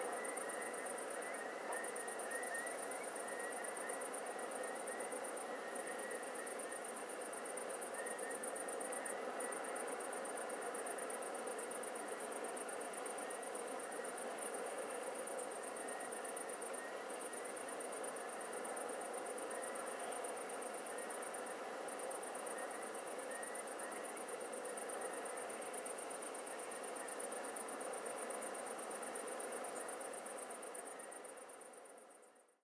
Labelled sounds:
Eurasian Curlew (Numenius arquata)
- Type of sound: nocturnal flight call